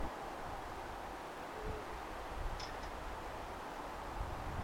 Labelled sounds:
Long-eared Owl (Asio otus)
- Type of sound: call
- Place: Great Britain (near London), Greater London, England, United Kingdom
- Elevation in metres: 70
- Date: 2021-02-17 01:35